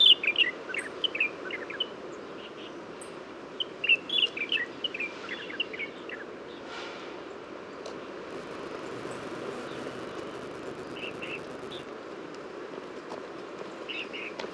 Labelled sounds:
Light-vented Bulbul (Pycnonotus sinensis)
- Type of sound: song